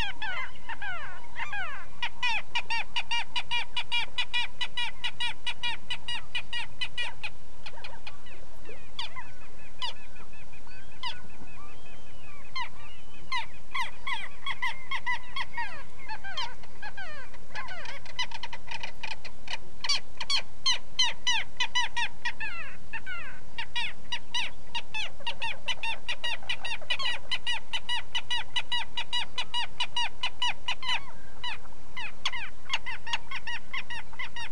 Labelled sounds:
Little Gull (Hydrocoloeus minutus)
- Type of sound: call